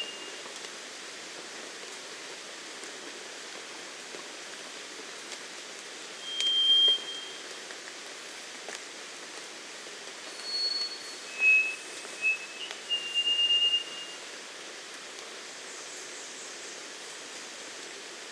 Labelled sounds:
Rufous-throated Solitaire (Myadestes genibarbis)
- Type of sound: song